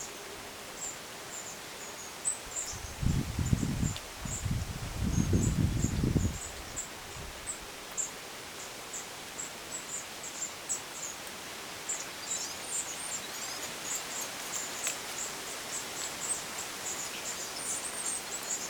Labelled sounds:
Long-tailed Tit (Aegithalos caudatus)
- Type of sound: call